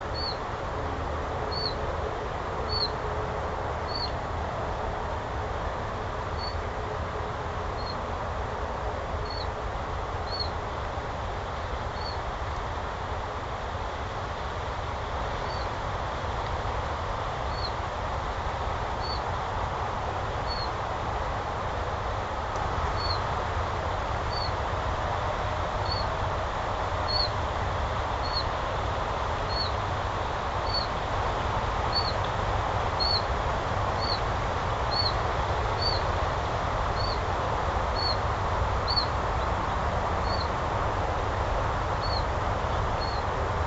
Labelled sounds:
Common Chiffchaff (Phylloscopus collybita)
- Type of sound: call
- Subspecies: tristis
- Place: Cheboksary, Russian Federation
- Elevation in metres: 140
- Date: 2012-09-21
- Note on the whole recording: autumn migration calls (single bird)